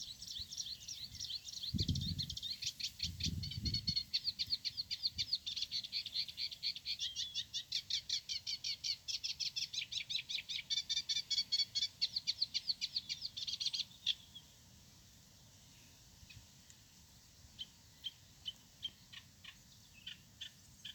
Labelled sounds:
Eurasian Reed Warbler (Acrocephalus scirpaceus)